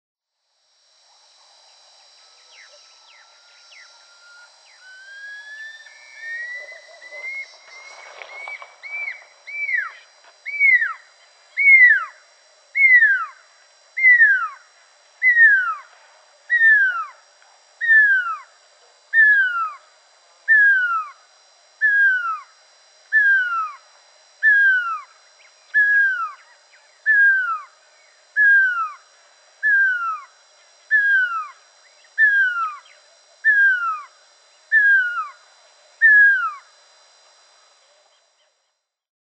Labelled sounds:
Pearl-spotted Owlet (Glaucidium perlatum)
- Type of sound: song
- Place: Omaruru area east, Namibia
- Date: 2016-11-11 11:00